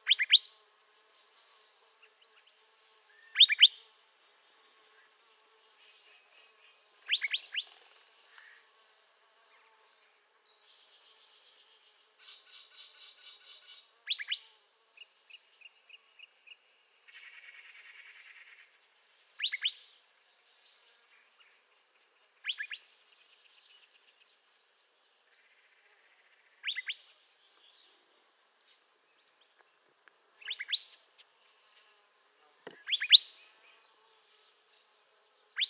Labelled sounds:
Curve-billed Thrasher (Toxostoma curvirostre)
- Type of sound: call